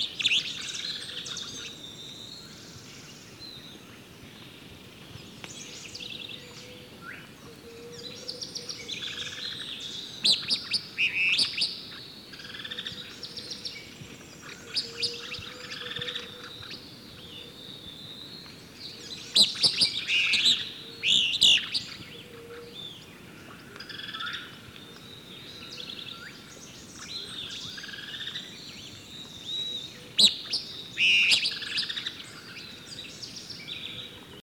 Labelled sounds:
Pacific Elaenia (Myiopagis subplacens)